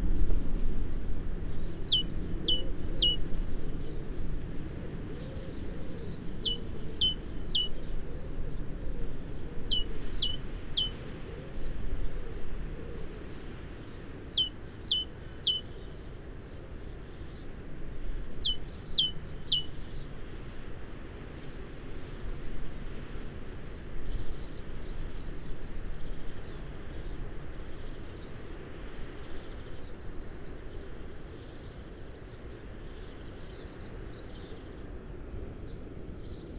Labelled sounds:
Great Tit (Parus major)
- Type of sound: song